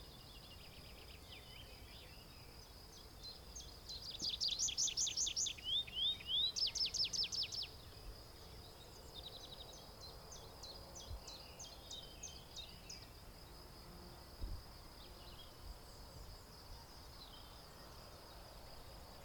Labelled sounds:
Tree Pipit (Anthus trivialis)
- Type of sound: song